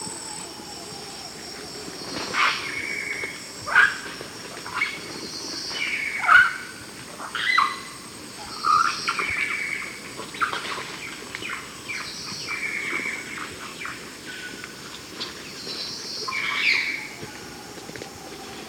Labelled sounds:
Casqued Oropendola (Cacicus oseryi)